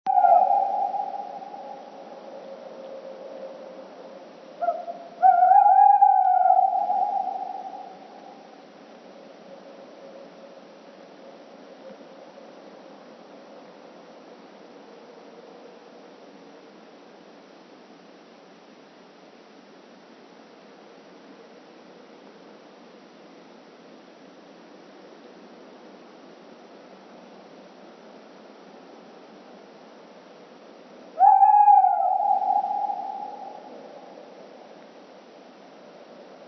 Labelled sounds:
Tawny Owl (Strix aluco)
- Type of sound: song
- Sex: male
- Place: Fischach (near Augsburg), Schwaben, Bayern, Germany
- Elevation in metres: 500
- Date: 2016-06-28 04:00